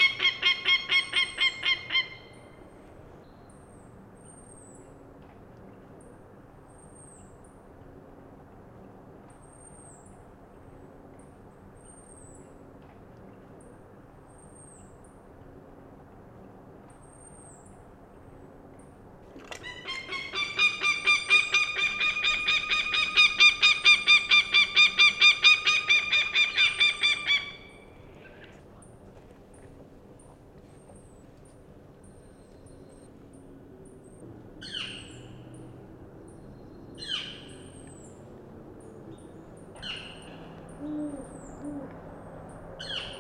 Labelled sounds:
Northern Goshawk (Accipiter gentilis)
- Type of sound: call